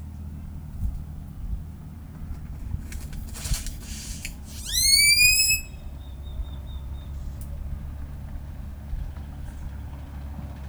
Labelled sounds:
Great-tailed Grackle (Quiscalus mexicanus)